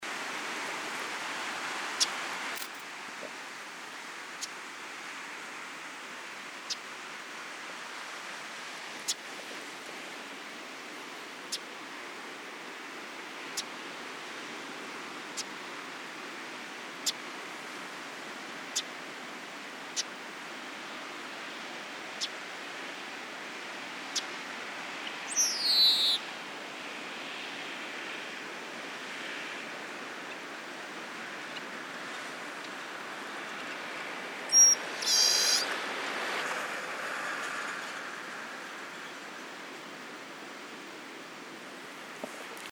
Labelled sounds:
Yellow-hooded Blackbird (Chrysomus icterocephalus)
- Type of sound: call, song
- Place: Lima, Lima, Lima, Peru
- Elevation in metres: 0
- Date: 2015-08-11 11:00
- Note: Natural calls and song given by a male bird perched about 2m up in salt cedar at edge of ponds by beach. This is part of an introduced population that seems to be self-maintained for several decades in the coastal Lima area. Some wind and surf noise